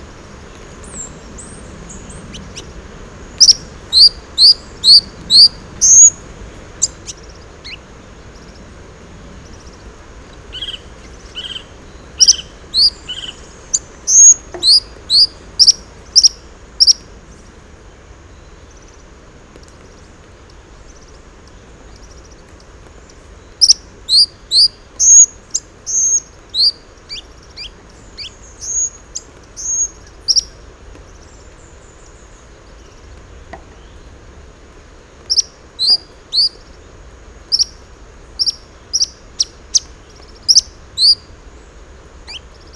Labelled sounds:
Scaly-breasted Hummingbird (Phaeochroa cuvierii)
- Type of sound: song